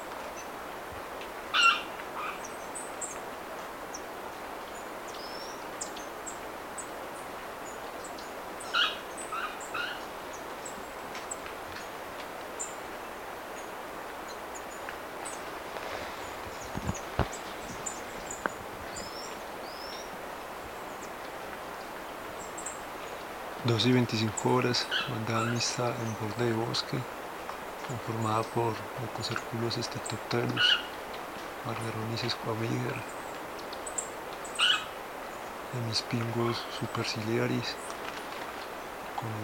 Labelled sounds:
Fuertes's Parrot (Hapalopsittaca fuertesi)